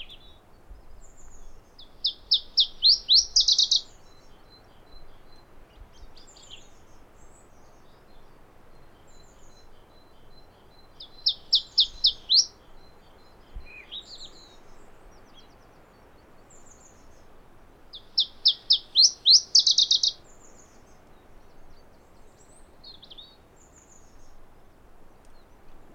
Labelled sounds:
Iberian Chiffchaff (Phylloscopus ibericus)
- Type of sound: song